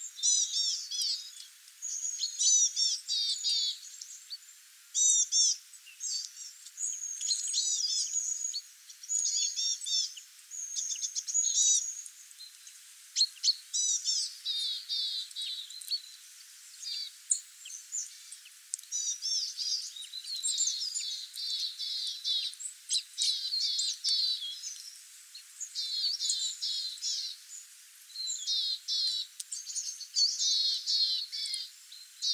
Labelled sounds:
Willow Tit (Poecile montanus)
- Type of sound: call